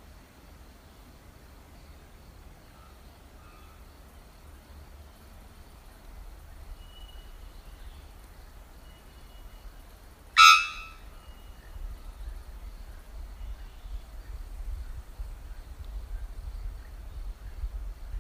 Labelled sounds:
Three-wattled Bellbird (Procnias tricarunculatus)
- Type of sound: song